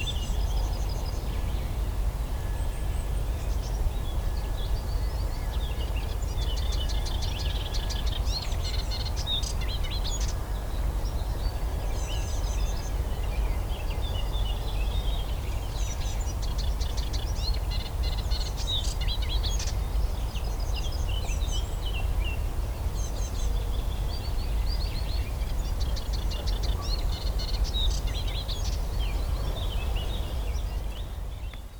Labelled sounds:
Melodious Warbler (Hippolais polyglotta)
- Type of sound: song